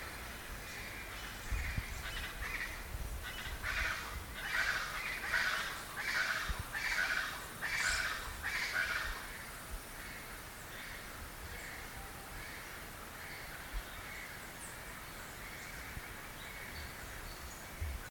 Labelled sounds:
Scaled Chachalaca (Ortalis squamata)
- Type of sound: song
- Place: São Bento do Sul, Santa Catarina, Brazil
- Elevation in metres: 240
- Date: 2020-04-11 06:30